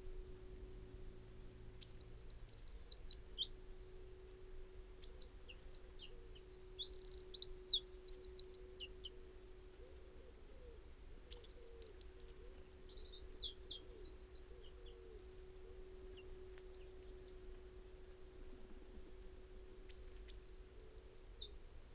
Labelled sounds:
Eurasian Wren (Troglodytes troglodytes)
- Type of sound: song